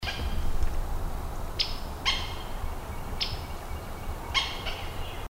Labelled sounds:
Cooper's Hawk (Accipiter cooperii)
- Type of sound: call
- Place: Foothills Parkway, Walland, Tennessee, United States
- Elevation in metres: 1000
- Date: 2011-10-02
- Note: Two birds close, same birds from XC87970